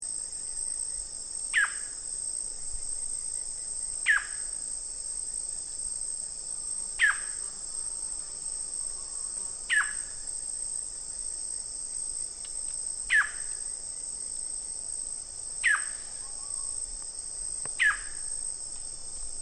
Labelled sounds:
Goeldi's Antbird (Percnostola goeldii)
- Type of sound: call
- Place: Peru Manu Learning Center, Madre de Dios, Peru
- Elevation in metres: 500
- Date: 2011-06-05 16:03